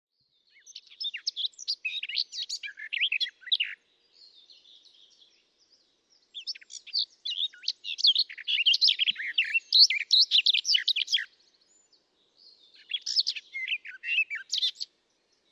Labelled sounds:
Garden Warbler (Sylvia borin)
- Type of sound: song
- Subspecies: borin
- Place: Ängelholm, Skåne län, Sweden
- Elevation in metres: 70
- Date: 2017-05-29 08:00